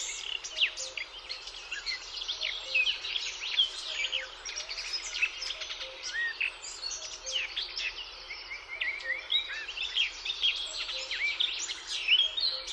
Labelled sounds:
Eurasian Blackcap (Sylvia atricapilla)
- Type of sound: song